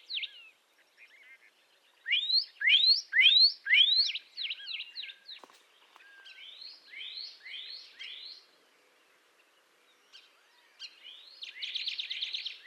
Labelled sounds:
Pyrrhuloxia (Cardinalis sinuatus)
- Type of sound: song